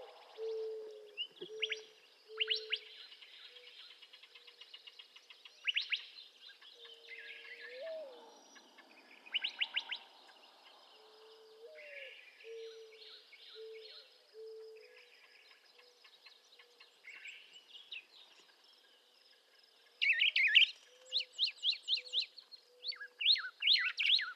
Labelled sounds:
Pyrrhuloxia (Cardinalis sinuatus)
- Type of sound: song